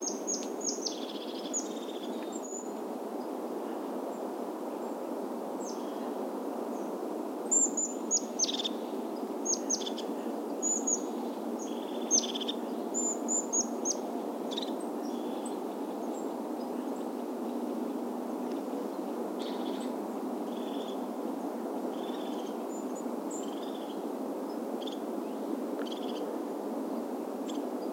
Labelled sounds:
European Crested Tit (Lophophanes cristatus)
- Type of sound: alarm call, call
- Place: Siebentischwald, Augsburg, Bavarian Swabia, Bavaria, Germany
- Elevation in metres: 500
- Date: 2014-08-25 08:30